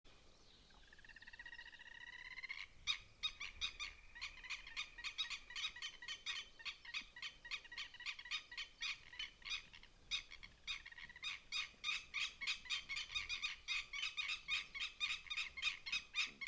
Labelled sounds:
Andean Lapwing (Vanellus resplendens)
- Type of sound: alarm call, flight call
- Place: Bosque Unchog, Huanuco, Peru
- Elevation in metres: 3600
- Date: 2016-08-08 07:30
- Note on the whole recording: Up to four birds (probably two pairs) calling in a bofedale, two of the birds subsequently take flight and circle me